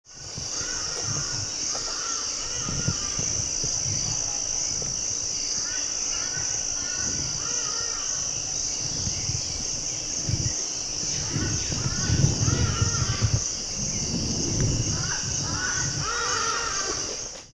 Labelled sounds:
Hadada Ibis (Bostrychia hagedash)
- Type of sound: call
- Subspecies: brevirostris
- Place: Gwassi Hills (western foothills), Nyanza, Kenya
- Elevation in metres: 1100
- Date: 2015-10-31 08:30